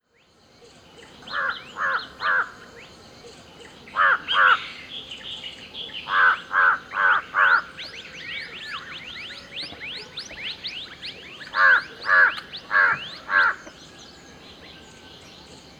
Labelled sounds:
Large-billed Crow (Corvus macrorhynchos)
- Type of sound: call
- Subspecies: intermedius
- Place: Back to Nature Eco Resort - Pokhara, Kaski, Gandaki Province, Nepal
- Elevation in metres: 1030
- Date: 2023-11-01 07:38